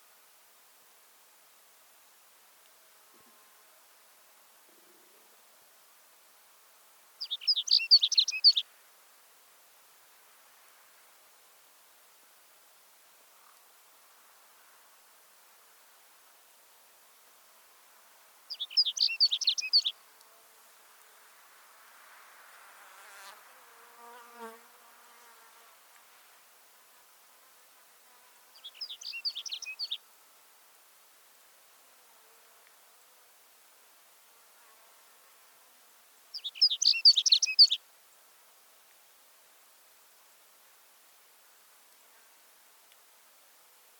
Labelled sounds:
Bell's Sparrow (Artemisiospiza belli)
- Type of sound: song